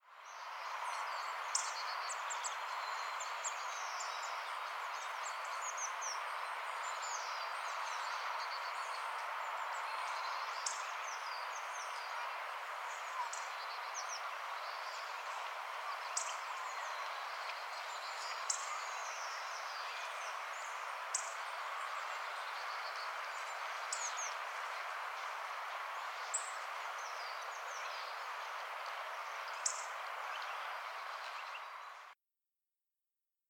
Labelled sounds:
Hawfinch (Coccothraustes coccothraustes)
- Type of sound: call
- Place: Tyresö, Tyresö Municipality, Stockholms län, Sweden
- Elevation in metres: 20
- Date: 2021-01-23 10:00
- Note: 'Pix' calls from a bird in the high canopy